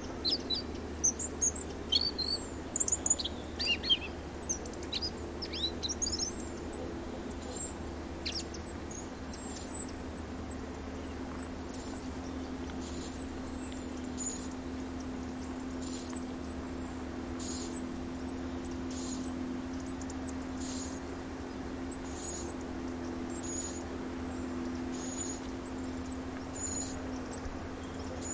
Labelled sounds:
European Robin (Erithacus rubecula)